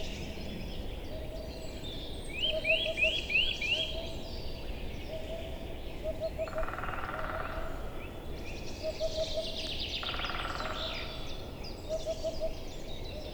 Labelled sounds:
Eurasian Hoopoe (Upupa epops)